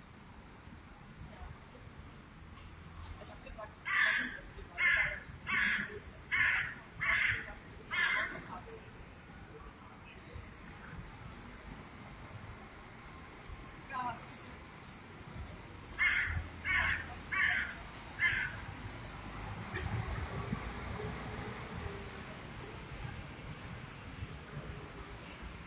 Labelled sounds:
Hooded Crow (Corvus cornix)
- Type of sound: song